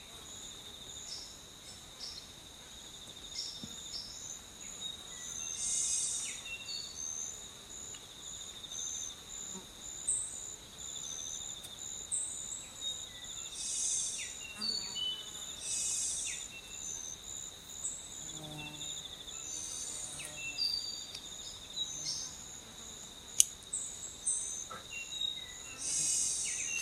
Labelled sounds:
Dark-backed Weaver (Ploceus bicolor)
- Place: Bekomi, Lekoko, Haut-Ogooue, Gabon
- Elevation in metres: 750
- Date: 2021-06-11 12:46